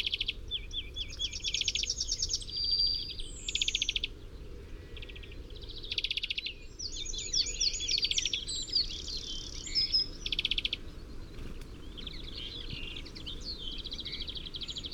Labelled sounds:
Yellowhammer (Emberiza citrinella)
- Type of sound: song